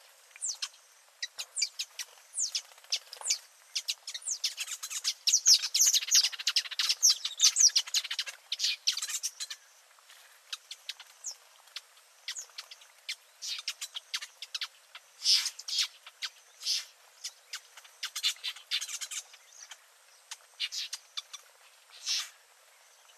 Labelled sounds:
Black-headed Weaver (Ploceus melanocephalus)